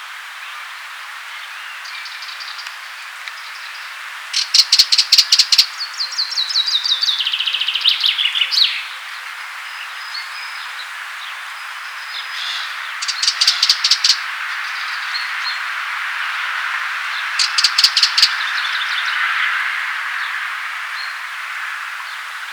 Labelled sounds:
Sardinian Warbler (Curruca melanocephala)